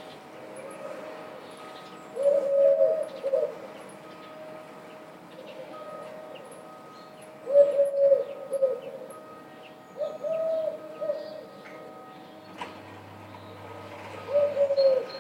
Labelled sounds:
Eurasian Collared Dove (Streptopelia decaocto)
- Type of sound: song